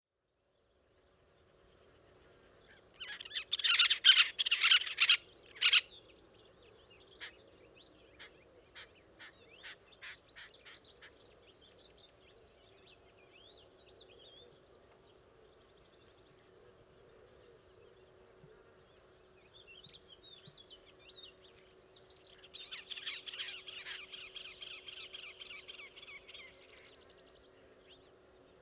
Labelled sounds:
Great Spotted Cuckoo (Clamator glandarius)
- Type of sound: alarm call, call, flight call
- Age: adult
- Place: Vega de Toledo (near Gálvez, Toledo), Toledo, Castile-La Mancha, Spain
- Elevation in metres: 650
- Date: 2022-05-12 09:00
- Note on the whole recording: Several birds perched on almond trees, and flying to nearby trees. Various calls